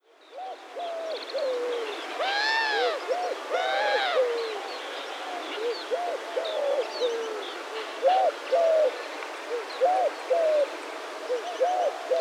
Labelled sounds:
Burmese Collared Dove (Streptopelia xanthocycla)
- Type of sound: call, song
- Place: Nyaung-U, Mandalay Region, Myanmar
- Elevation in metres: 70
- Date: 2019-11-19 16:44